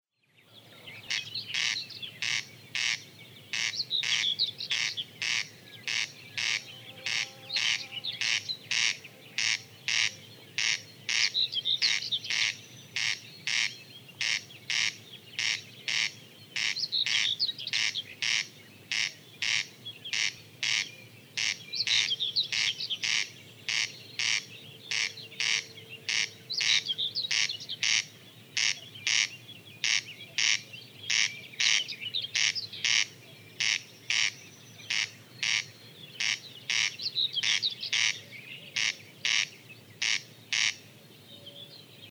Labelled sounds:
Corn Crake (Crex crex)
- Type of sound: song
- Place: Film, Uppland, Sweden
- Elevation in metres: 50
- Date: 2012-06-10 03:45